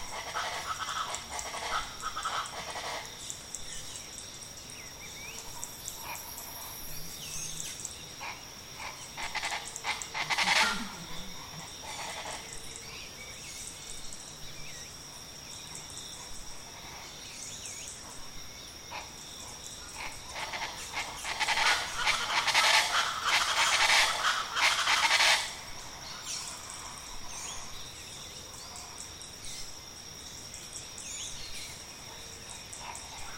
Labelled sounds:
Colombian Chachalaca (Ortalis columbiana)
- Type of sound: song